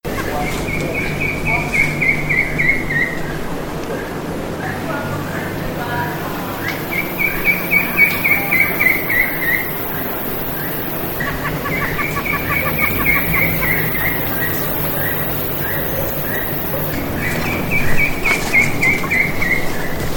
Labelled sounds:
Cocoa Woodcreeper (Xiphorhynchus susurrans)
- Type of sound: call
- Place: Barro Colorado Island, Colon province, Panama
- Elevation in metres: 0